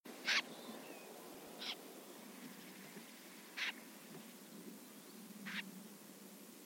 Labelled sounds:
Common Snipe (Gallinago gallinago)
- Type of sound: flight call
- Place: Hensies, Hainaut, Région wallonne, Belgium
- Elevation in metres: 20
- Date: 2015-04-24 21:30
- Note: Telinga PRO 5 PIP